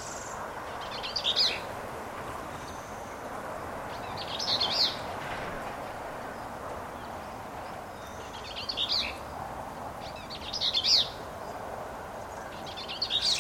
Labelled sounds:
Bell's Vireo (Vireo bellii)
- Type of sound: song